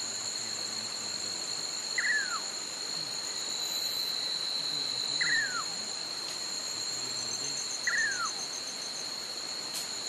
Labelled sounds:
Anthony's Nightjar (Nyctidromus anthonyi)
- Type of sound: song